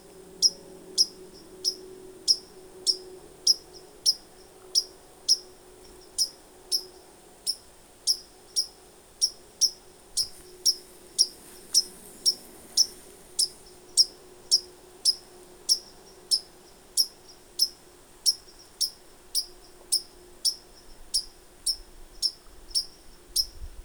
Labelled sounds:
White-throated Sparrow (Zonotrichia albicollis)
- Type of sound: call